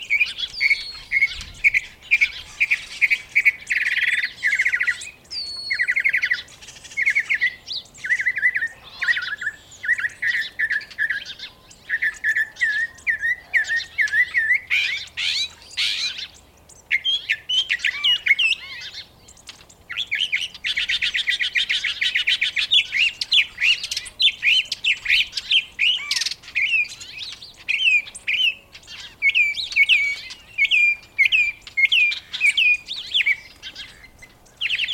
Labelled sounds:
Northern Mockingbird (Mimus polyglottos)
- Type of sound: song
- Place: Milton Road, Napa County, California, United States
- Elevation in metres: 0
- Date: 2017-02-26 07:00